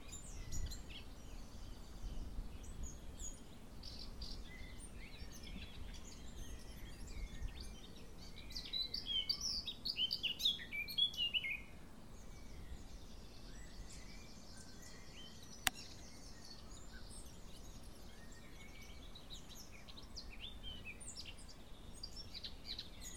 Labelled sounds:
Eurasian Blackcap (Sylvia atricapilla)
- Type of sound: song